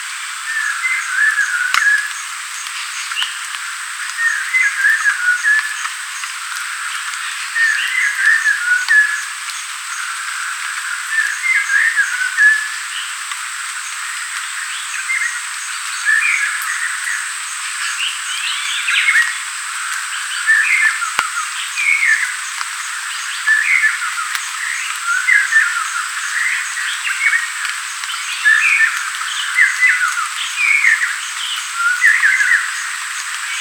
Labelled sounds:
Red-capped Robin-Chat (Cossypha natalensis)
- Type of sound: song
- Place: Jozani Forest NP, Kusini, Unguja South Region, Tanzania
- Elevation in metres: 20
- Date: 2021-01-10 06:34